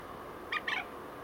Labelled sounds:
Common Moorhen (Gallinula chloropus)
- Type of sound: nocturnal flight call
- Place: Saint-Rambert-d'Albon, Drôme, Auvergne-Rhône-Alpes, France
- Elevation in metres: 160
- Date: 2019-04-10 03:00